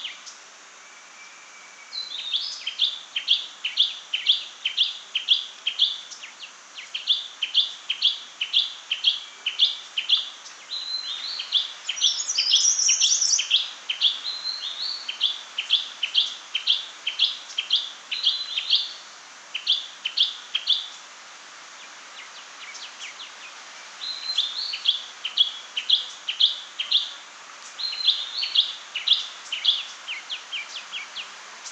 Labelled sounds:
Clicking Shrike-babbler (Pteruthius intermedius)
- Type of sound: song